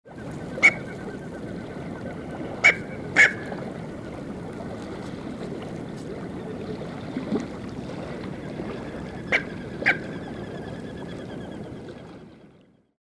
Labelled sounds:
Smew (Mergellus albellus)
- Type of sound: alarm call, call
- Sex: female
- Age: adult
- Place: Gmina Serock (near Serock), Powiat legionowski, Mazowieckie, Poland
- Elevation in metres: 110
- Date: 2021-01-30 22:30